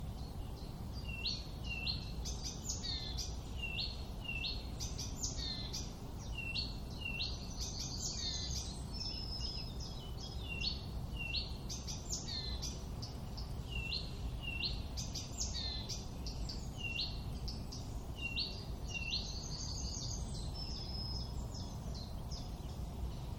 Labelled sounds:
Blyth's Reed Warbler (Acrocephalus dumetorum)
- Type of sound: imitation, song
- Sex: male
- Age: adult
- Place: Region Hannover (near Langenhagen), Niedersachsen, Germany
- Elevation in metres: 50
- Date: 2021-06-24 05:30
- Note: Tascam DR-05X – recording not modified. Recorded in ground herbal layer. Bird was mainly singing from the top of a mugwort (Artemisia vulgaris – „Beifuß“ in German) plant. Imitations of Poecile palustris and Phylloscopus sibilatrix